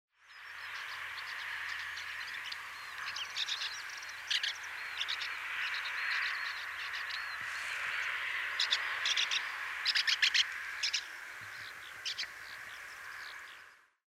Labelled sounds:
Pale Martin (Riparia diluta)